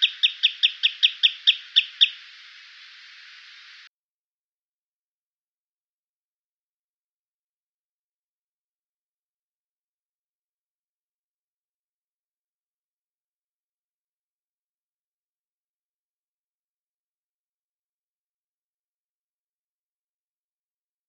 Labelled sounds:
Common Redshank (Tringa totanus)
- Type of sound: alarm call